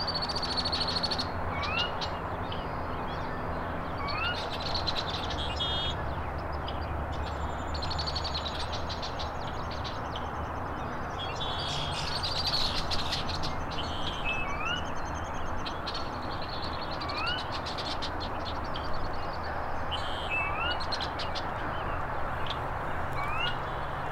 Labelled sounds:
Red-winged Blackbird (Agelaius phoeniceus)